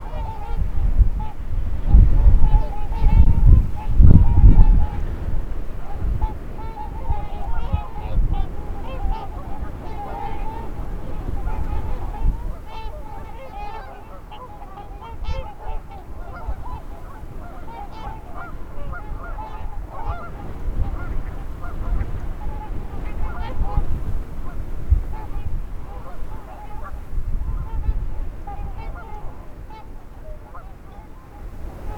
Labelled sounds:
Trumpeter Swan (Cygnus buccinator)
- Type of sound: call
- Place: Swift Dam Area, Pondera County, Montana, United States
- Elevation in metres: 1400
- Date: 2016-11-19 17:30